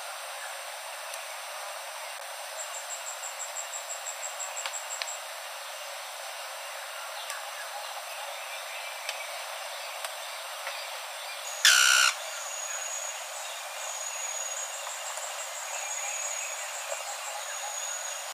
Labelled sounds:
Southern Bentbill (Oncostoma olivaceum)
- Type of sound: song